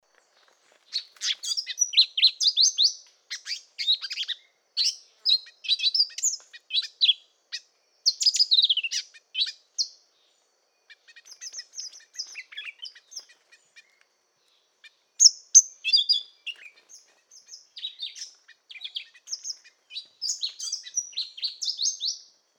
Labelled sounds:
White-tailed Crested Flycatcher (Elminia albonotata)
- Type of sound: song
- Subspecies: albonotata
- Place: Mutinondo Wilderness, Northern Province, Zambia
- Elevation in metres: 1500
- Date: 2021-12-20